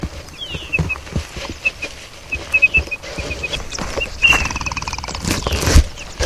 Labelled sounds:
Lesser Nothura (Nothura minor)
- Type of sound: flight call
- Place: Ribeirão Cristal, Cristalina-Goiás, Brazil
- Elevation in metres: 900
- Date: 2013-08-24 17:00
- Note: Apareceu de repente na borda do caminho com vegetação de campo sujo querendo cruza-lo. Ao sentir a presença humana caminhou depressa piando e alçou voo em seguida